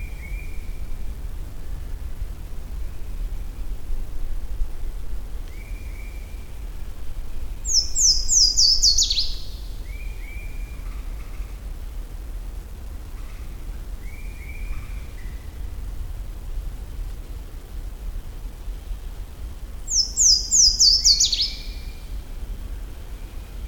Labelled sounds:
Louisiana Waterthrush (Parkesia motacilla)
- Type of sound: song